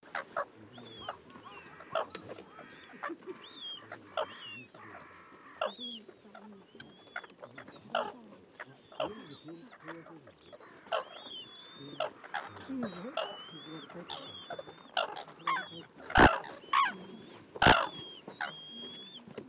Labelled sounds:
Red-crowned Crane (Grus japonensis)
- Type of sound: call
- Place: Kushiro, Japan
- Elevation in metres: 40
- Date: 2015-01-20 14:00